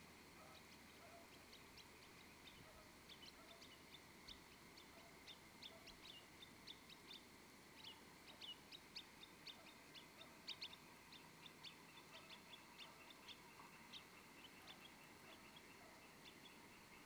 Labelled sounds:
Sanderling (Calidris alba)
- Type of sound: nocturnal flight call
- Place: Jullouville, Manche, Normandie, France
- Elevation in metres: 110
- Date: 2023-05-14 00:00